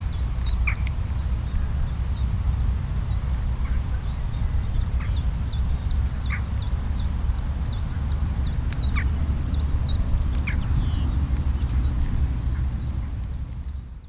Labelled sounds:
Western Jackdaw (Coloeus monedula)
- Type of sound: flight call
- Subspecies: spermologus
- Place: Castlemorton Common, Worcestershire, England, United Kingdom
- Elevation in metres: 50
- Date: 2013-05-01 16:30